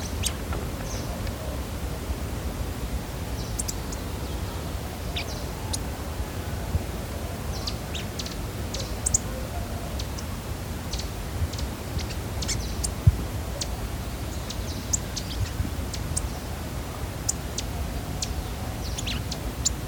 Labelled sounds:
Grey-crested Finch (Lophospingus griseocristatus)
- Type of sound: call